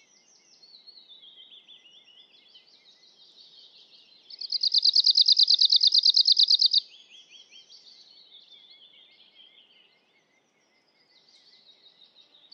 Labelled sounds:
Arctic Warbler (Phylloscopus borealis)
- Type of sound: song